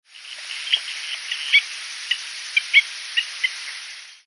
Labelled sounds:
Warbling Doradito (Pseudocolopteryx flaviventris)
- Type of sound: song
- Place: Estancia El Transito, Concepcion, Corrientes, Argentina
- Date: 1999-11-24